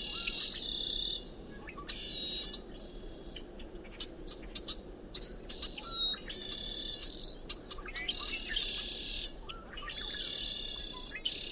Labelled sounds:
Red-winged Blackbird (Agelaius phoeniceus)
- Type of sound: song